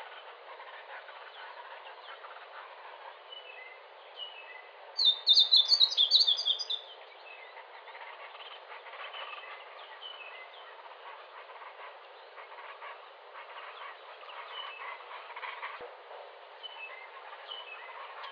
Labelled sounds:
Blue Bunting (Cyanocompsa parellina)
- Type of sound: song